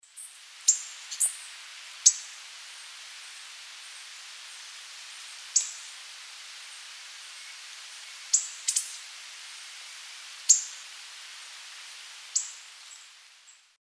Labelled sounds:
Grey-hooded Bush Tanager (Cnemoscopus rubrirostris)
- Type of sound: call, calls
- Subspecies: rubrirostris
- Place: Azuay: upper Gualaceo-Limón road, Ecuador
- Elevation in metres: 2950